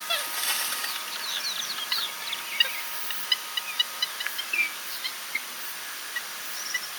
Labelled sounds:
Purple Gallinule (Porphyrio martinica)
- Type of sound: song
- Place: Doutor Pedrinho, Santa Catarina, Brazil
- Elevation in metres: 500
- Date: 2014-01-23 08:40